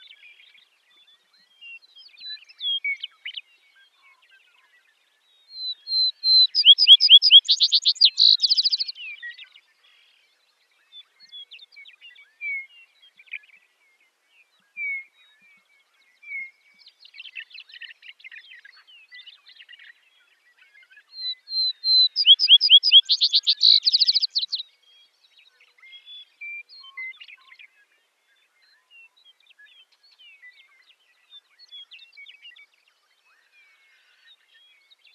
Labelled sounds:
Vesper Sparrow (Pooecetes gramineus)
- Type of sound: song